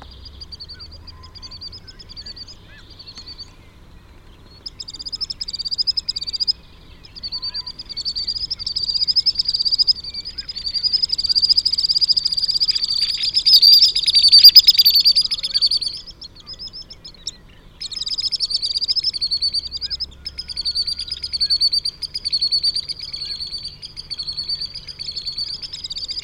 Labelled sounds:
Common Sandpiper (Actitis hypoleucos)